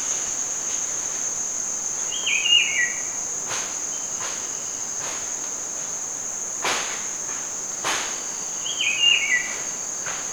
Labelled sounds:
Black-billed Peppershrike (Cyclarhis nigrirostris)
- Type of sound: song